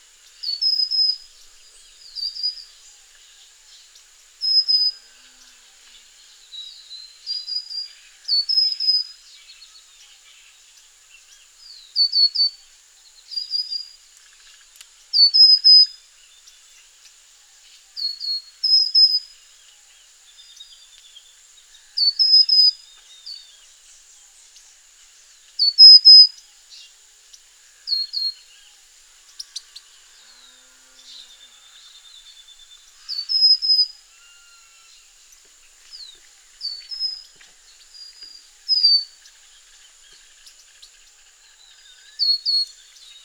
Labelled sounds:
Scrub Euphonia (Euphonia affinis)
- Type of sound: call, song
- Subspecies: affinis
- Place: Mapastepec, Chiapas, Mexico
- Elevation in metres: 20
- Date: 2018-12-20 11:00